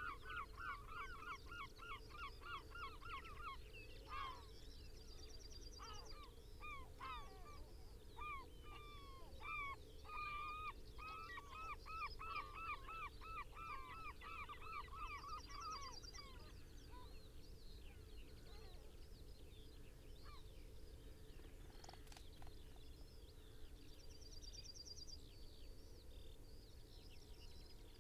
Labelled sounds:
European Herring Gull (Larus argentatus)